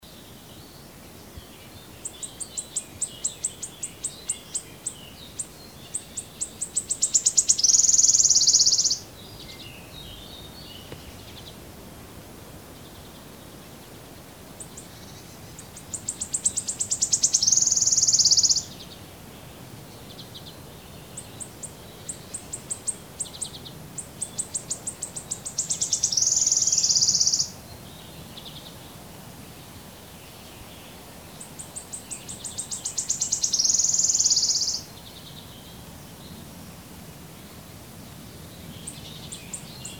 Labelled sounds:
Wood Warbler (Phylloscopus sibilatrix)
- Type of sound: song
- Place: Hallands Väderö, Sweden
- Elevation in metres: 0
- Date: 2014-05-04 12:30
- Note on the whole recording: On lower branches in tall beech forest. All recordings from 4 and 5 May 2014 different individuals